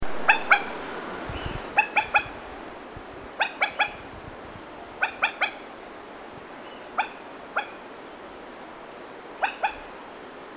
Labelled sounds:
Black-throated Huet-huet (Pteroptochos tarnii)
- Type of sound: call
- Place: Chile Parque Puyehue, Chile
- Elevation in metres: 580
- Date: 2009-12-25 17:00